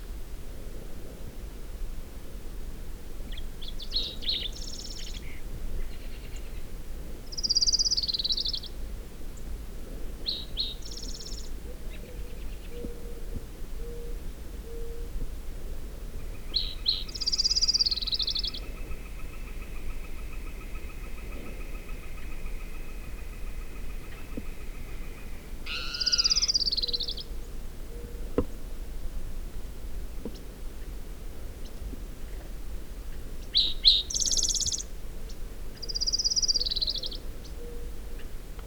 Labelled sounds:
Orange-crowned Warbler (Leiothlypis celata)
- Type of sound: song